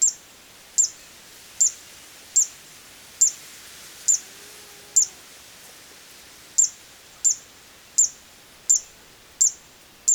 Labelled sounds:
Zitting Cisticola (Cisticola juncidis)
- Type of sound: flight call